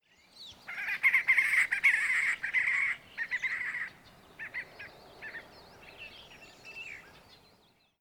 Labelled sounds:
Reunion Bulbul (Hypsipetes borbonicus)
- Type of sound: flight call
- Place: Route Forestière 11 des Makes, Saint-Louis, France
- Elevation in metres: 1300
- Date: 2017-10-08 18:20
- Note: Calls at take-off